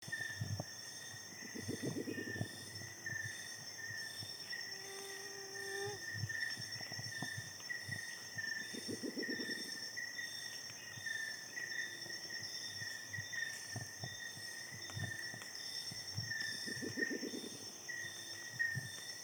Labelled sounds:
Tawny-browed Owl (Pulsatrix koeniswaldiana)
- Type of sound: song
- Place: Porto Seguro, Bahia, Brazil
- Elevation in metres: 80
- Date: 2013-10-18 07:00
- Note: FCF01075 - Fonoteca Casa da Floresta